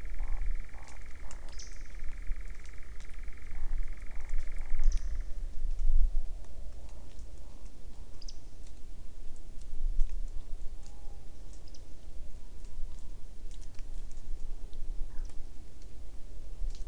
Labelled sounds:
Eurasian Woodcock (Scolopax rusticola)
- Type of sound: flight call